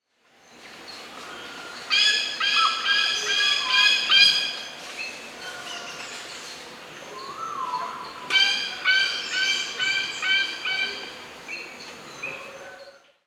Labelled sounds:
Red-cheeked Parrot (Geoffroyus geoffroyi)
- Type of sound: flight call
- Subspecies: maclennani
- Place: Cook's Hut Camping Area, Iron Range National Park, Queensland, Australia
- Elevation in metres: 40
- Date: 2018-08-29 08:00